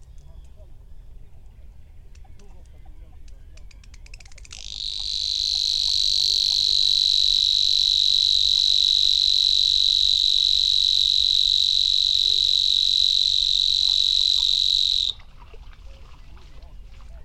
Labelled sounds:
Savi's Warbler (Locustella luscinioides)
- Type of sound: song